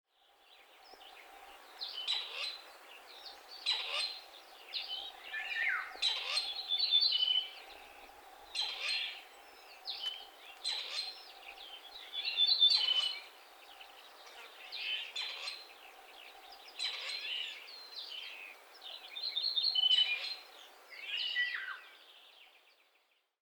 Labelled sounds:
Grey Partridge (Perdix perdix)
- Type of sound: call
- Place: Gmina Radzanów, mławski, mazowieckie, Poland
- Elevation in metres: 130
- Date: 2016-06-21 09:00